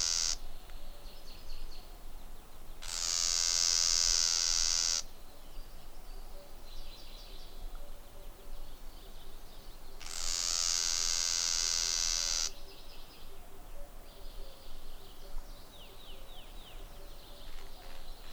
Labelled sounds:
Chinese Bush Warbler (Locustella tacsanowskia)
- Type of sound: song